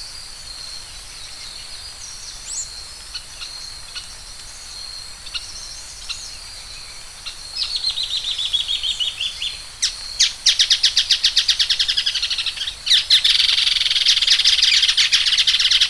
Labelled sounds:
Striated Softtail (Thripophaga macroura)
- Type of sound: duet